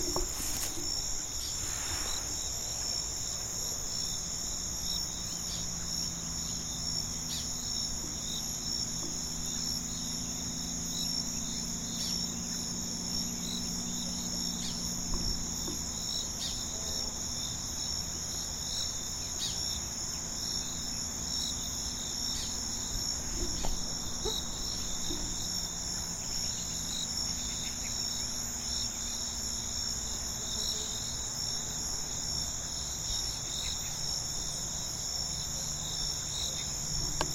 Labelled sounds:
Crimson-backed Tanager (Ramphocelus dimidiatus)
- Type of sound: song
- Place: Guaduas, Cundinamarca, Colombia
- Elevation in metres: 1400
- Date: 2017-02-10 09:00
- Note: A pair was seen and heard perched on a cecropia tree near the trail. Recording distance was 8 meters